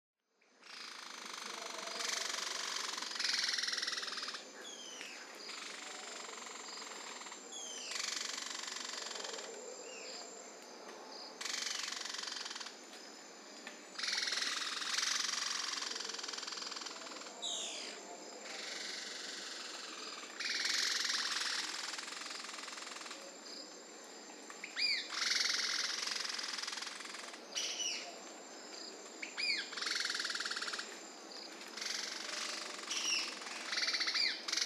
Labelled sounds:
East Amazonian Fire-eye (Pyriglena leuconota)
- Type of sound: alarm call, call
- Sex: female, male
- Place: Parauapebas, Parauapebas, Pará, Brazil
- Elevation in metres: 700
- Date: 2015-06-15 16:00
- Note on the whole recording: Seguindo correição de formiga